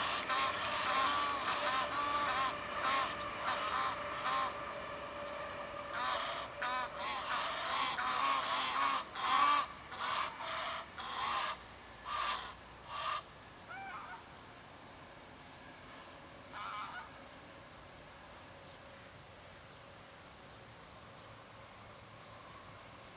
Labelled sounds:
Egyptian Goose (Alopochen aegyptiaca)
- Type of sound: call